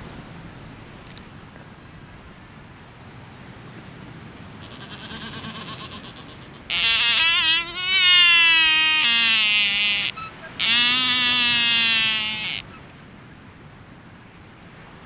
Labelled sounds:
Black-browed Albatross (Thalassarche melanophris)
- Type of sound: call